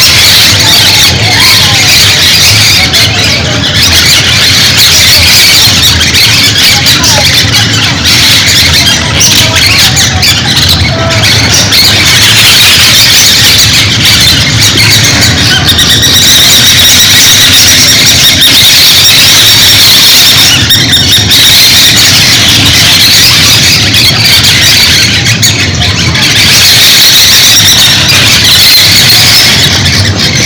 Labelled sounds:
Painted Parakeet (Pyrrhura picta)